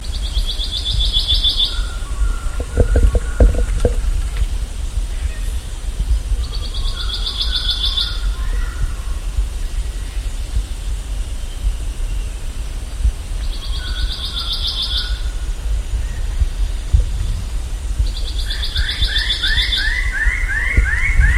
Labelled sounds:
Frilled Monarch (Arses telescopthalmus)
- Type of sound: song
- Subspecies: harterti
- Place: Kuala Kencana, Freeport, Papua, Indonesia
- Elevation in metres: 170
- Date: 1997-01-21 09:49